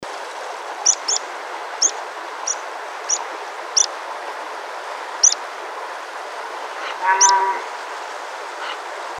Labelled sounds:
Rosy Pipit (Anthus roseatus)
- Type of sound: call
- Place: Ura Bod, Bumthang, Bhutan
- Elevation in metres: 3200
- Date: 2019-11-12 09:16
- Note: Single bird on a farm fence, close to a stream